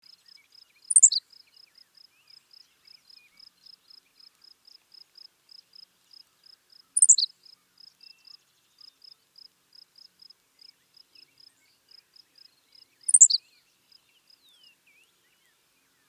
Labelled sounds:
Henslow's Sparrow (Centronyx henslowii)
- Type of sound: song
- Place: Murphy-Hanrehan Park Reserve, Dakota, Minnesota, United States
- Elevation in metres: 300
- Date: 2013-06-08 08:55
- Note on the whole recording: Bird #5 recorded today